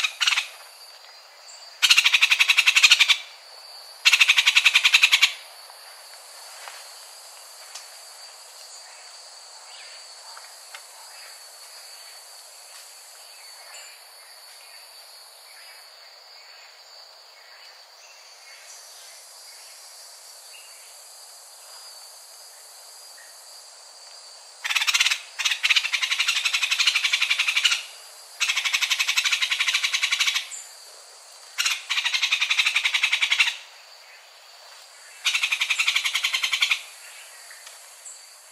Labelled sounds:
Hoffmann's Woodpecker (Melanerpes hoffmannii)
- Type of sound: call